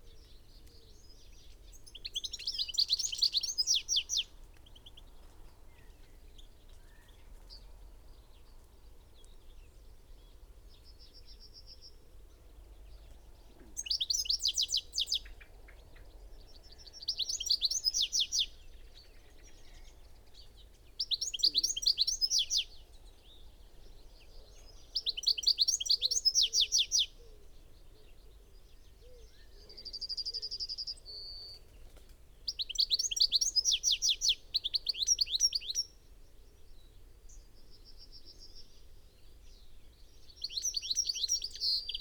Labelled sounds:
European Goldfinch (Carduelis carduelis)
- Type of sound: song